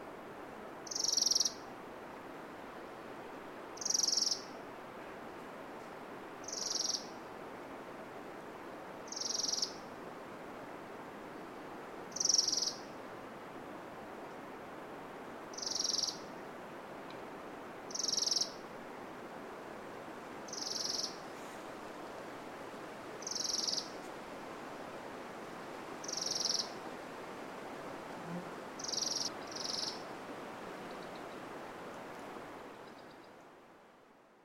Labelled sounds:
Thorn-tailed Rayadito (Aphrastura spinicauda)
- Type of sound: song
- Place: Lago inferior, Cochamo, Llanquihue, Los Lagos, Chile
- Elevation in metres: 460
- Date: 2019-10-25 11:30